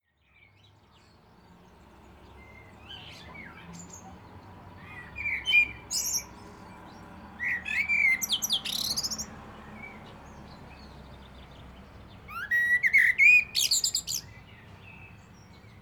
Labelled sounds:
Common Blackbird (Turdus merula)
- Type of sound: song
- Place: Hochdorf / Eberdingen, Baden-Württemberg, Germany
- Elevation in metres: 360
- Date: 2018-05-25 20:00